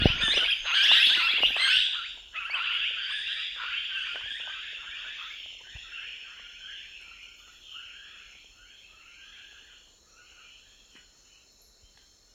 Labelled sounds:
Orange-cheeked Parrot (Pyrilia barrabandi)
- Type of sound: flight call
- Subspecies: barrabandi
- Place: San Jose de Payamino (near San José de Payamino), Cantón de Loreto, Orellana, Ecuador
- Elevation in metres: 320
- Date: 2023-08-29 06:00